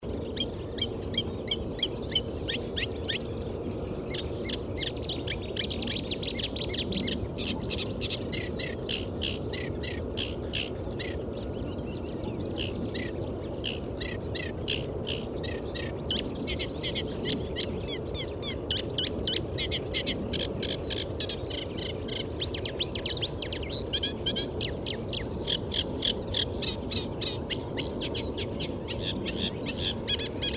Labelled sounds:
African Reed Warbler (Acrocephalus baeticatus)
- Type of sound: song
- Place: Embassament d'Utxesa-Secà, Segrià, Catalunya, Spain
- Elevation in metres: 150
- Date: 2019-04-16 08:00